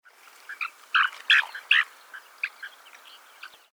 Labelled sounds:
Blue-breasted Bee-eater (Merops variegatus)
- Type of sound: call
- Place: Chikuni, Bangweulu, Zambia
- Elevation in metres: 1200
- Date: 2020-07-23
- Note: call in flight. Also calls similarly when perched